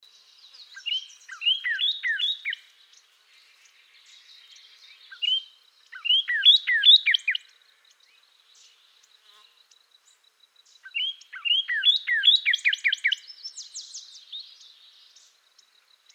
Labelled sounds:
Northern Cardinal (Cardinalis cardinalis)
- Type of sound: song
- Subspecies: superbus
- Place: San Bernardino National Wildlife Refuge, Cochise County, Arizona, United States
- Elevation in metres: 1100
- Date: 2015-05-10 09:33
- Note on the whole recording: singing from low in mesquites, never really getting going